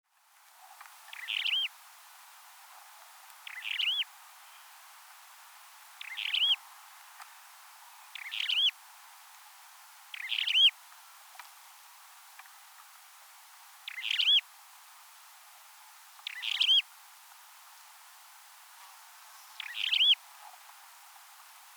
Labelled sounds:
Levaillant's Cisticola (Cisticola tinniens)
- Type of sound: song
- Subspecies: oreophilus
- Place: Kinangop Plateau, Nyandarua County, Kenya
- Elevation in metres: 2700
- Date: 2018-11-20 13:00